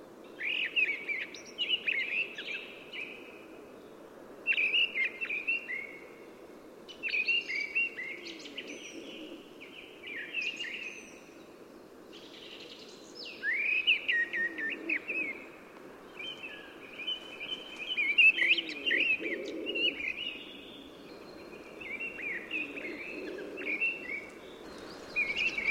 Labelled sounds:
Mistle Thrush (Turdus viscivorus)
- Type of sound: song